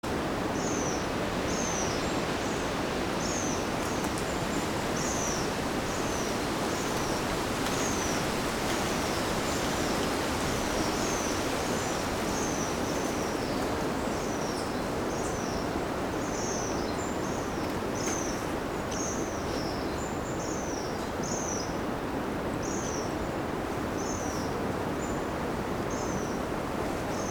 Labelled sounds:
Ochraceous Wren (Troglodytes ochraceus)
- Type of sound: call
- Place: Monteverde, Provincia de Guanacaste, Costa Rica
- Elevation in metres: 1600
- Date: 2017-01-15 08:30